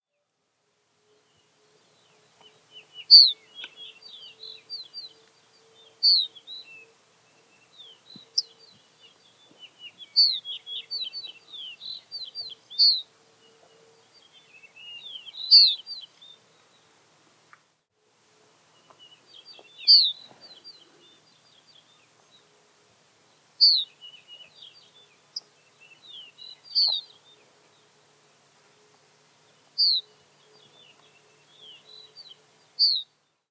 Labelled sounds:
Pine Bunting (Emberiza leucocephalos)
- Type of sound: call
- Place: Tunka wetlands, Tunkinsky District, Buryatia, Russian Federation
- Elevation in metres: 750
- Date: 2019-06-08 18:00